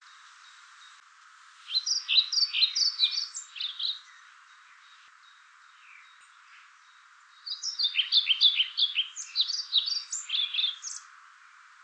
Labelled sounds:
European Pied Flycatcher (Ficedula hypoleuca)
- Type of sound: song
- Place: Utrecht, Utrecht, Utrecht, Netherlands
- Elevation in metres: 0
- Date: 2015-04-18 13:33